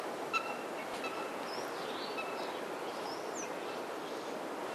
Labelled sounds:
Hamerkop (Scopus umbretta)
- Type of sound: call
- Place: Willowmore, Western District, Eastern Cape, South Africa
- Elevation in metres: 900
- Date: 2017-09-15 07:00
- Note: A few calls from a Hamerkop from a cliffside opposite a large nest that they recently built